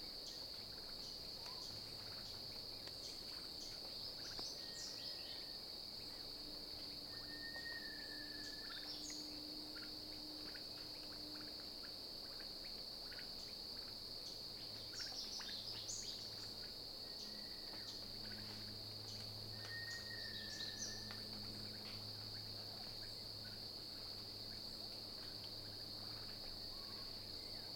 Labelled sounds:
Little Tinamou (Crypturellus soui)
- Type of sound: song